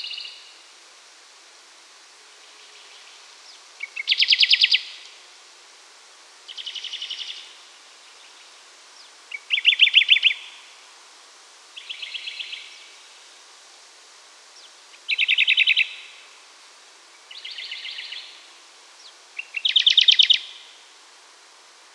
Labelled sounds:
Radde's Warbler (Phylloscopus schwarzi)
- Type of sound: song